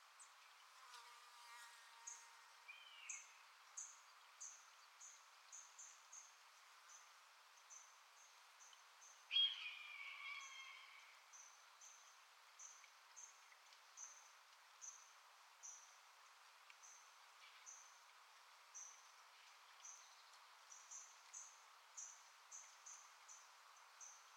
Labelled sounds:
Red-tailed Hawk (Buteo jamaicensis)
- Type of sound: flight call